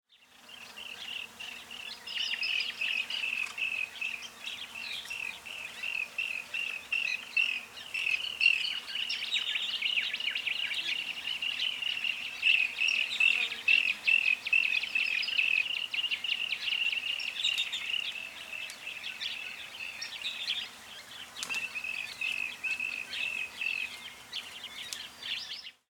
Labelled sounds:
Rainbow Bee-eater (Merops ornatus)
- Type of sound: call
- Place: Nombinnie Nature Reserve, New South Wales, Australia
- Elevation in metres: 160
- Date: 2021-10-06 17:00